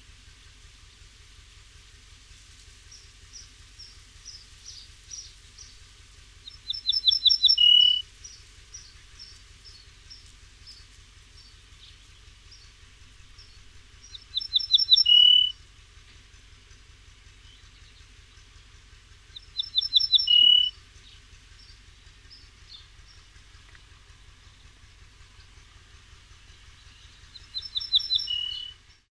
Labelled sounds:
Ortolan Bunting (Emberiza hortulana)
- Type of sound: song